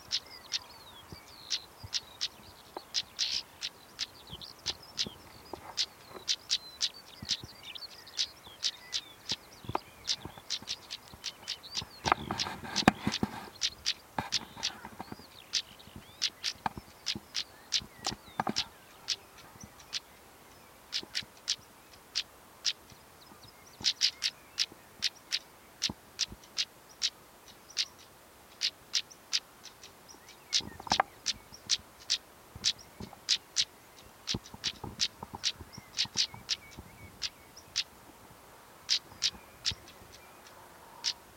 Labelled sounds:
European Stonechat (Saxicola rubicola)
- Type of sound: alarm call
- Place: Near Sandwith, Cumbria, England, United Kingdom
- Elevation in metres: 40
- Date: 2019-06-01 19:17
- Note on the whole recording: Alarm/excitement calls from a paired female, with alarm calls from her mate heard in the background. Shortly before my arrival, the male had seen off an intruding male, and the birds were still in an agitated state as I walked by. A recently fledged juvenile was present but silent, the presence of this bird no doubt contributing to the defensive actions of both parents